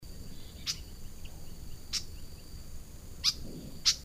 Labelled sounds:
Malaysian Pied Fantail (Rhipidura javanica)
- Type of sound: call
- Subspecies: longicauda
- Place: Kuala Selangor, Selangor, Malaysia
- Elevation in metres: 2
- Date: 2011-09-11 08:30